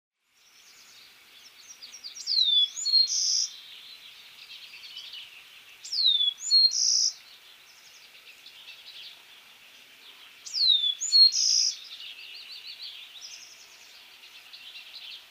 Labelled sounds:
Bewick's Wren (Thryomanes bewickii)
- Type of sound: song
- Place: Sunflower, Maricopa County, Arizona, United States
- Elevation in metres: 1100
- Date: 2013-04-20 13:47